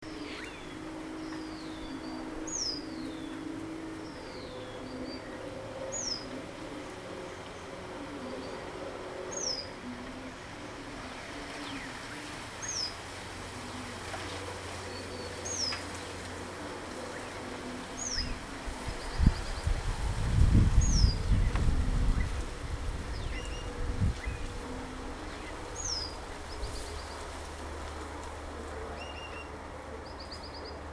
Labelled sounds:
Scrub Euphonia (Euphonia affinis)
- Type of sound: call
- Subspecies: affinis
- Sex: male
- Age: adult
- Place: El Zamorano, San Antonio de Oriente, Departamento de Francisco Morazán, Honduras
- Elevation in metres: 800
- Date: 2019-07-19 11:00
- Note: Another euphonia is giving a more typical call (two notes) in the background. This single note call was unfamiliar to me, it is not a frequent call of this species. But I was able to confirm the singer visually